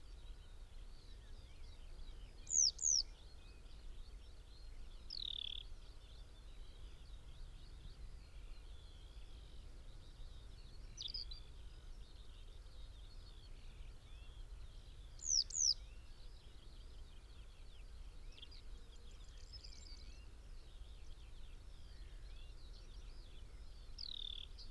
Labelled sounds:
Western Yellow Wagtail (Motacilla flava)
- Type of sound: call, flight call
- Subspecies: flavissima
- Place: Ryedale District (near West Lutton), North Yorkshire, England, United Kingdom
- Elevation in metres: 120
- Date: 2021-06-08 05:56